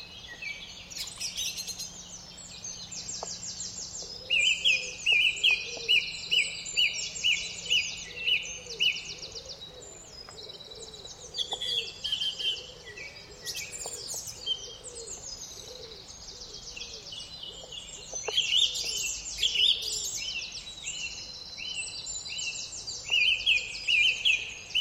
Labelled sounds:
Song Thrush (Turdus philomelos)
- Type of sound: song